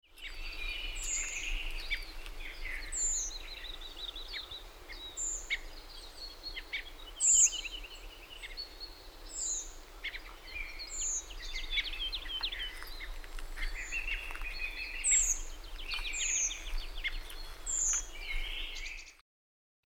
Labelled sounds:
Redwing (Turdus iliacus)
- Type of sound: call
- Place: Gmina Lipowiec Kościelny, mławski, mazowieckie, Poland
- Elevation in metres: 170
- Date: 2017-03-17 08:00